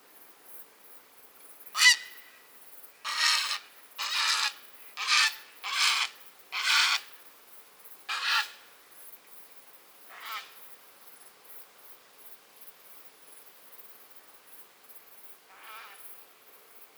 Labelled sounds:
Grey Heron (Ardea cinerea)
- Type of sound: flight call
- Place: Observatoire pincipal du Banc des Oiseaux (near Merville-Franceville-Plage), Calvados, Normandie, France
- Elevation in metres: 10
- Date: 2023-09-19 01:38